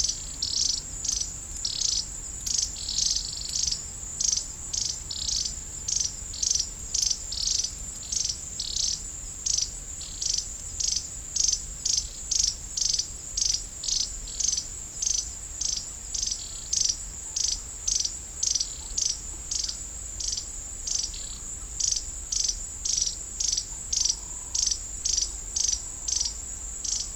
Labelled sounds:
Long-billed Crombec (Sylvietta rufescens)
- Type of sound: call